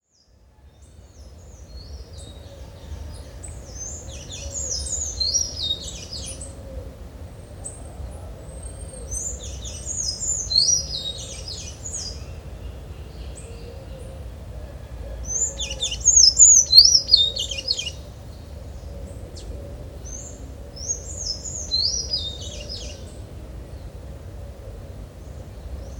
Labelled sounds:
Sayaca Tanager (Thraupis sayaca)
- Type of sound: song
- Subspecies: sayaca
- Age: adult
- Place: Zoológico Municipal de Guarulhos, Guarulhos, São Paulo, Brazil
- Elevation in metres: 750
- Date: 2020-08-27 06:37
- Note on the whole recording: Bird singing at 7 m height, perched on the branches of exotic tree (Tipuana tipu). Recorded with cellphone and homemade parabolic. 0:04 Patagioenas picazuro, 0:07 Callithrix aurita (captive), 0:12 Pitangus sulphuratus, 0:54.5 Troglodytes aedon musculus, 1:12 Sarcoramphus papa (captive, wing sounds)